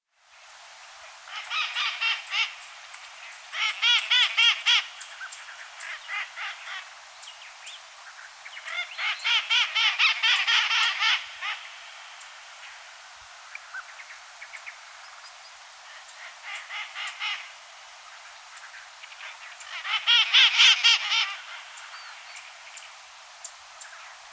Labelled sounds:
Red-masked Parakeet (Psittacara erythrogenys)
- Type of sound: call
- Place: El Limon, Lambayeque, Peru
- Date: 2007-12-25 08:15
- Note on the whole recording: ID certainty 100%. (Archiv. tape 521 side A track 126 seq. A)